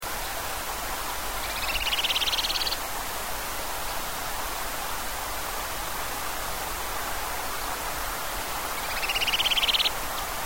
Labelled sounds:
Cordilleran Canastero (Asthenes modesta)
- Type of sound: song
- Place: Aguirre - Incachaca; first camp (on the pass), Cochabamba, Bolivia
- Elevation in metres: 3850
- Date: 1994-11-22 7:30